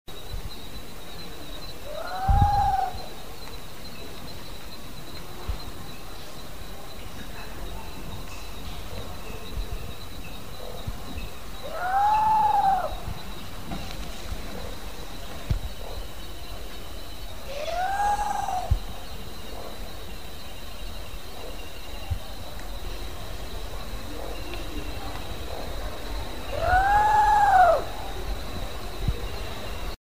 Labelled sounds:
Tawny-browed Owl (Pulsatrix koeniswaldiana)
- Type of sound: call
- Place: Serra do Mar National Park - Santa Virginia - Sao Paulo State, Brazil
- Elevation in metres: 1000
- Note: espontaneus vocalization